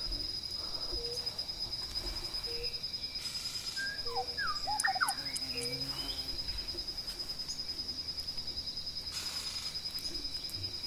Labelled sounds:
Black-bellied Wren (Pheugopedius fasciatoventris)